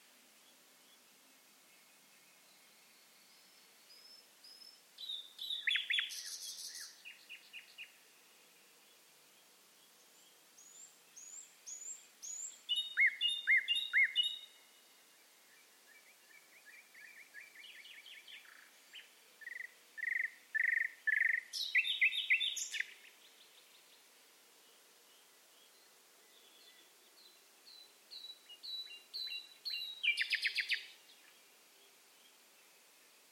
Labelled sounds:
Common Nightingale (Luscinia megarhynchos)
- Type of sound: song